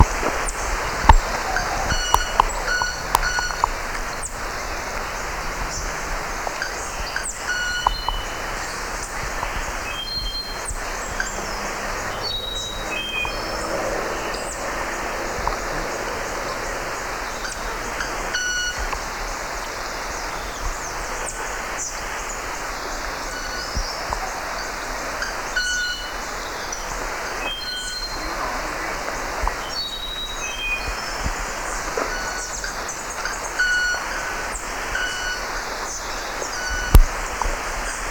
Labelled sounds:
Club-winged Manakin (Machaeropterus deliciosus)
- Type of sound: song, wing noise
- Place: Upper road, near Pinas, El Oro, Ecuador
- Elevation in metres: 1200
- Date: 1996-11-20